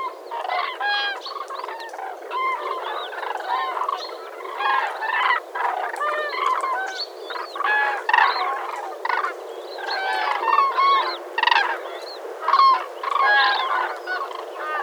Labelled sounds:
Common Crane (Grus grus)
- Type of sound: flight call